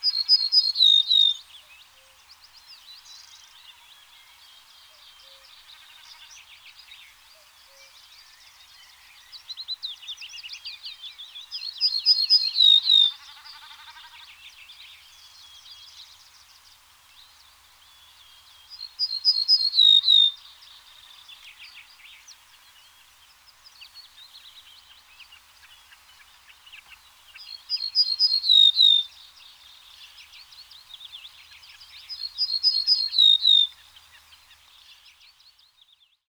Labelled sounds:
Ortolan Bunting (Emberiza hortulana)
- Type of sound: song